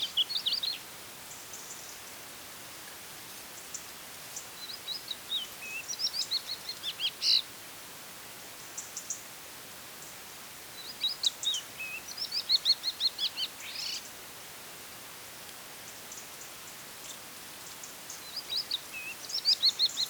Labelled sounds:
Thekla's Lark (Galerida theklae)